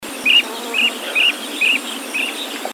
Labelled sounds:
Blue-tailed Bee-eater (Merops philippinus)
- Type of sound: flight call
- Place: Chhrieave, nr Siem Reap, Cambodia
- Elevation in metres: 10
- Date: 2013-03-13 16:30